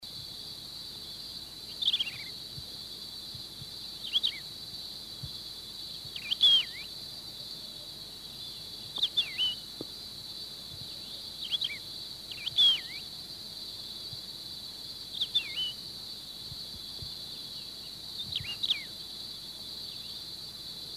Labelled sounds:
Wedge-tailed Grass Finch (Emberizoides herbicola)
- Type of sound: song
- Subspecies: sphenurus
- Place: Zamora-Chinchipe: SE Zumba: turnoff to Chito on La Chonta - El Chorro road, Ecuador
- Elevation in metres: 1150
- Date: 2003-06-24 06:15